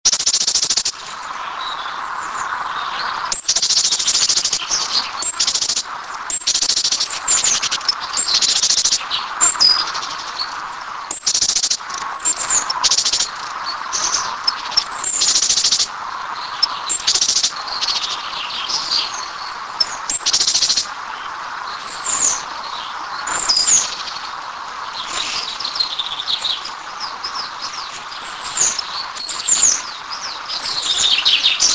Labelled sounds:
Great Tit (Parus major)
- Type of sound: call
- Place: United Kingdom St.Ives, Bingley, West Yorkshire, UK, United Kingdom
- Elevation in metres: 185
- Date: 2007-03-10